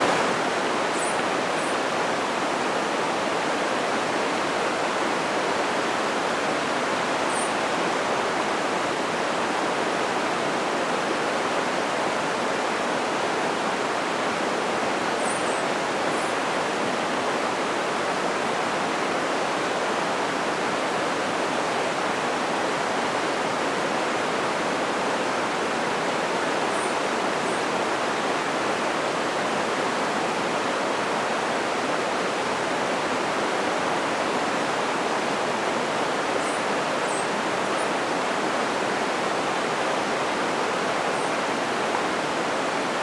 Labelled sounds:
Yellow-whiskered Bush Tanager (Chlorospingus parvirostris)
- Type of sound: call
- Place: Huicungo, Mariscal Cáceres Province, San Martin, Peru
- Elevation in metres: 2100
- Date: 2022-07-03 16:30